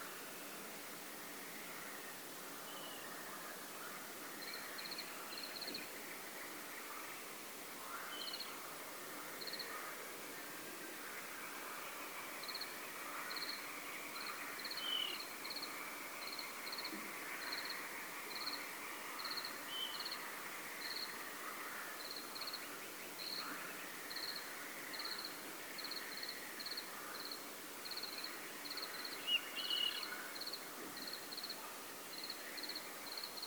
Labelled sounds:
Water Rail (Rallus aquaticus)
- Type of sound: call, nocturnal flight call
- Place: Presly, Cher, Centre-Val de Loire, France
- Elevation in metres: 200
- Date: 2020-04-26 01:30
- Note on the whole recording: Hi ! Calls recorded this night, but unable to know from wich bird it comes